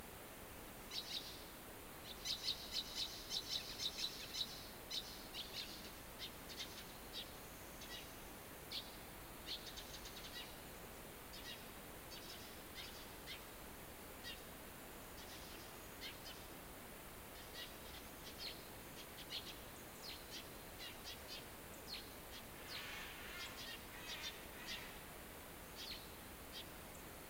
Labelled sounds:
Eurasian Tree Sparrow (Passer montanus)
- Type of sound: call
- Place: Dubrava, Brescki rajon, Brest Region, Belarus
- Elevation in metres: 160
- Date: 2021-09-26 07:25